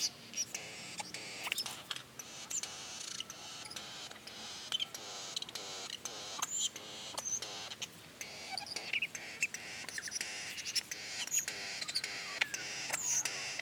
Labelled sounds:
Regent Bowerbird (Sericulus chrysocephalus)